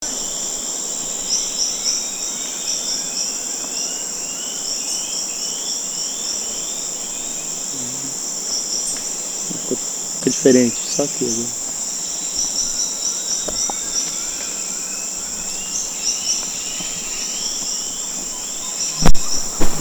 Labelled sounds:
Common Scale-backed Antbird (Willisornis poecilinotus)
- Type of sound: song
- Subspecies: griseiventris
- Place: Cujubim, Rondônia, Brazil
- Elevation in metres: 110
- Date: 2014-11-05 07:00